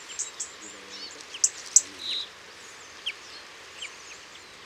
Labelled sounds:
Brambling (Fringilla montifringilla)
- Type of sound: call, flight call, song
- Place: Carolles, Manche, Normandie, France
- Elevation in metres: 40
- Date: 2021-10-26 09:00